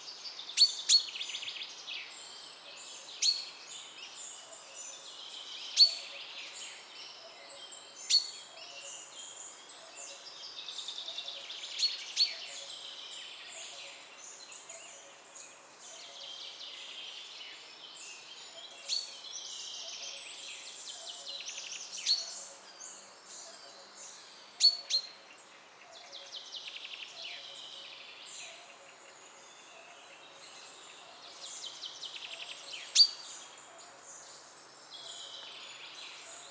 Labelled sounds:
Common Chaffinch (Fringilla coelebs)
- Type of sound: call